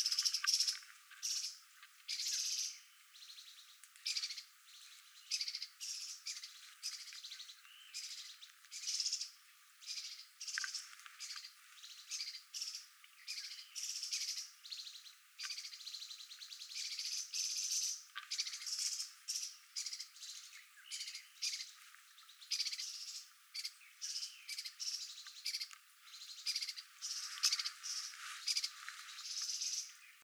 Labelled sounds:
Huet's Fulvetta (Alcippe hueti)
- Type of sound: call